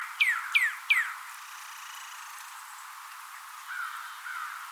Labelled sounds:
Northern Cardinal (Cardinalis cardinalis)
- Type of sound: call
- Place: Peterborough, Peterborough County, Ontario, Canada
- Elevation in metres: 220
- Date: 2015-03-14 08:30